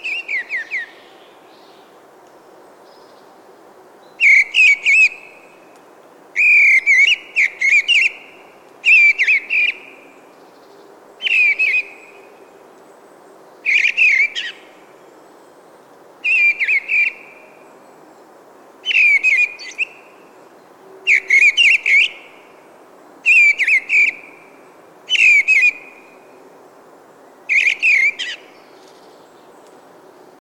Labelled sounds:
Mistle Thrush (Turdus viscivorus)
- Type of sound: song